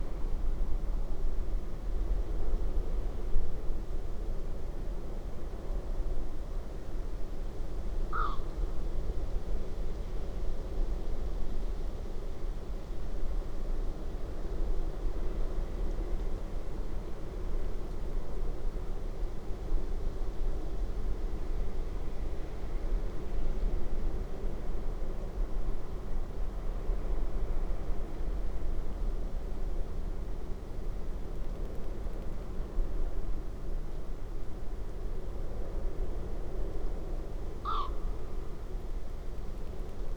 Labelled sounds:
Eurasian Bittern (Botaurus stellaris)
- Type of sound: nocturnal flight call